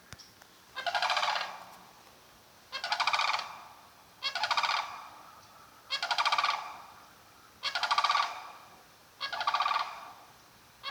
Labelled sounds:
Sandhill Crane (Antigone canadensis)
- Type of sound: call
- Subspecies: pratensis
- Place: Avon Park Air Force Range, Avon Park, Polk County, Florida, United States
- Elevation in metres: 20
- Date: 2016-11-14 07:00